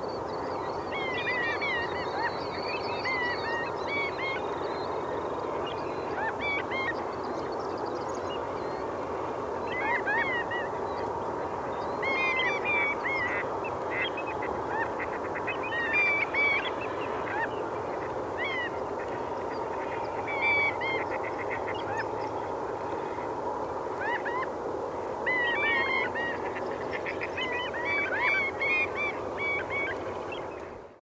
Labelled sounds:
Willet (Tringa semipalmata)
- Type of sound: song